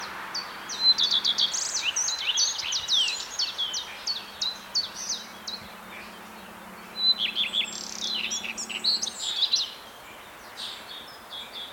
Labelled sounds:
Common Redstart (Phoenicurus phoenicurus)
- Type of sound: song
- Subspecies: phoenicurus
- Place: Riehen, Basel-Stadt, Basel-Stadt, Switzerland
- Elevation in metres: 340
- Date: 2022-05-02 08:45